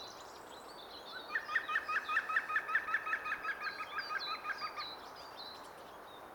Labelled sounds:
European Green Woodpecker (Picus viridis)
- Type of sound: song
- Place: Sucha Beskidzka, Sucha County, Lesser Poland Voivodeship, Poland
- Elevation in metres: 380
- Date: 2022-03-15 09:00